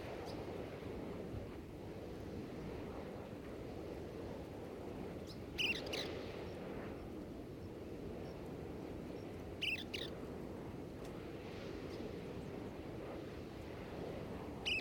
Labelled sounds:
Lesser Wagtail-Tyrant (Stigmatura napensis)
- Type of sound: call